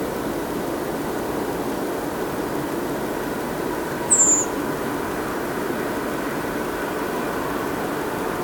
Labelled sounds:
Redwing (Turdus iliacus)
- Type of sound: nocturnal flight call
- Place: Uppsala, Uppsala, Uppsala län, Sweden
- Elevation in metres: 30
- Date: 2022-04-11 02:14
- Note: Nocmig in suburban Uppsala